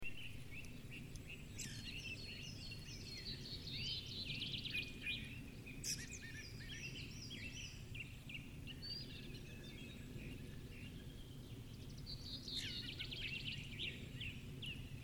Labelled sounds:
Ring Ouzel (Turdus torquatus)
- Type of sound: Song
- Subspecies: alpestris
- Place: Vesancy, Ain, France
- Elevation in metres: 1380
- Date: 2008-05-07 07:30